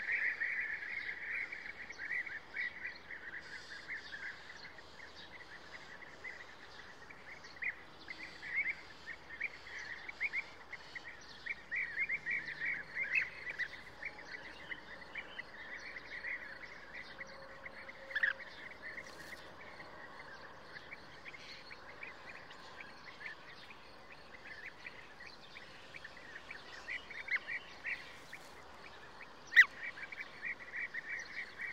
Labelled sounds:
European Bee-eater (Merops apiaster)
- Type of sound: call